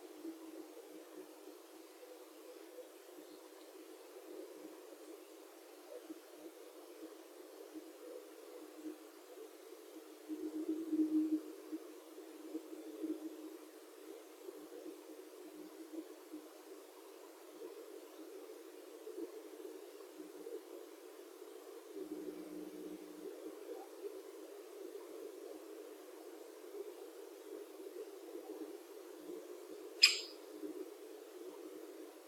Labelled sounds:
Great Spotted Woodpecker (Dendrocopos major)
- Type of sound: alarm call